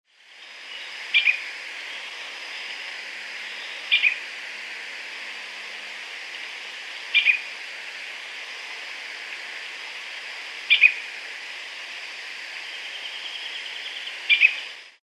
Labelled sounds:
Blue-naped Chlorophonia (Chlorophonia cyanea)
- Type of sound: call
- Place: PN Iguazu, Misiones, Argentina